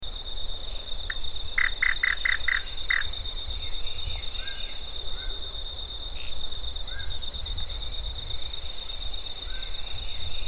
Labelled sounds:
Ochre-faced Tody-Flycatcher (Poecilotriccus plumbeiceps)
- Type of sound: song
- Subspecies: plumbeiceps
- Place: Forestal Belga (Cruce Caballero), San Pedro, Misiones, Argentina
- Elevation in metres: 420
- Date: 2019-10-12 10:00
- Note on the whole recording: BLL518-25 "AVES ARGENTINAS/AOP Inventario Fauna"